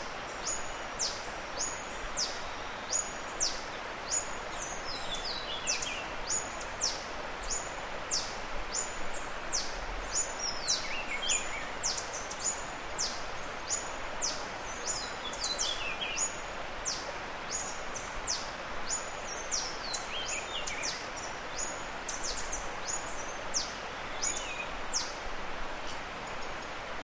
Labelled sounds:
Yellow-throated Bush Tanager (Chlorospingus flavigularis)
- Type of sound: song